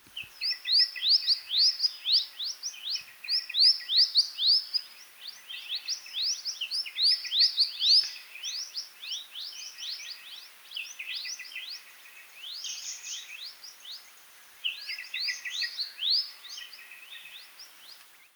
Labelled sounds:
Scarlet Minivet (Pericrocotus speciosus)
- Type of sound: call
- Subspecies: semiruber
- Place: Ban Na Pe forest, Khamkeuth, Bolikhamsai, Laos
- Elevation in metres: 750
- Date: 2024-01-27 07:30
- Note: Min. 2 birds calling in flight (most likely the male); probably same as XC864396